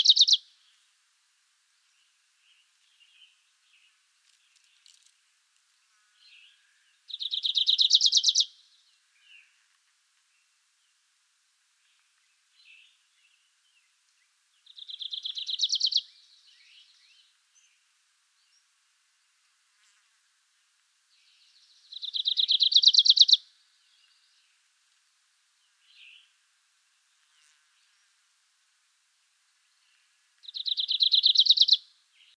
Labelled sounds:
Grace's Warbler (Setophaga graciae)
- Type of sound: song